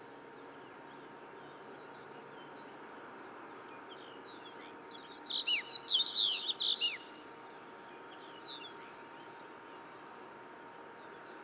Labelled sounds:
Snow Bunting (Plectrophenax nivalis)
- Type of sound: song